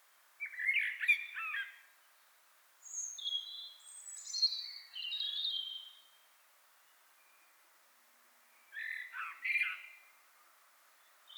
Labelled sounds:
Common Blackbird (Turdus merula)
- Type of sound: dawn song